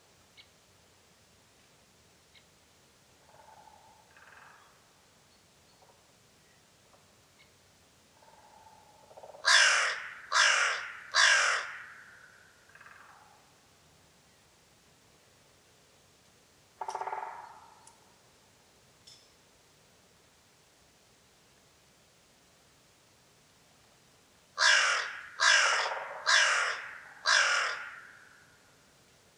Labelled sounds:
Hooded Crow (Corvus cornix)
- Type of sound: call